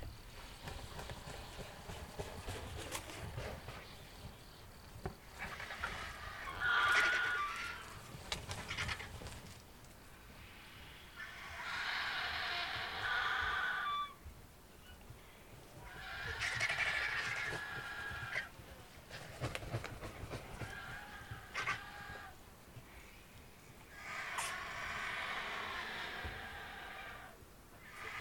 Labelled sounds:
Griffon Vulture (Gyps fulvus)
- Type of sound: call